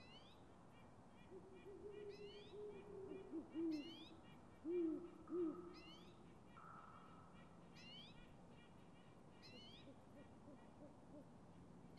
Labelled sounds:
Great Horned Owl (Bubo virginianus)
- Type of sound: call